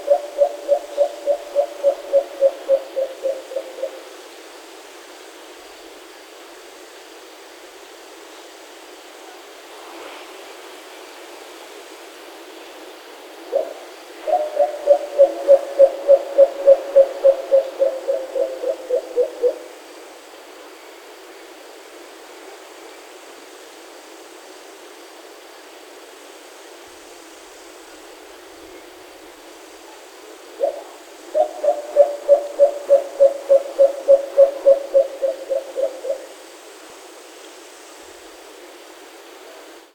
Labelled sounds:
Pheasant Coucal (Centropus phasianinus)
- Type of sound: call